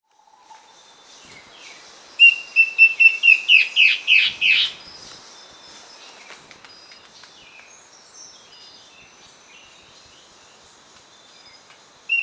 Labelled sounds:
Imeri Warbling Antbird (Hypocnemis flavescens)
- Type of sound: song
- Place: El Pauji, Venezuela
- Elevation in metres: 750
- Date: 2010-12-04